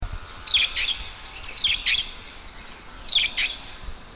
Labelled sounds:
Maroon-bellied Parakeet (Pyrrhura frontalis)
- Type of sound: flight call
- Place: Santo Antônio do Pinhal, Santo Antônio do Pinhal, São Paulo, Brazil
- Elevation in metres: 1000
- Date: 2015-10-18 08:30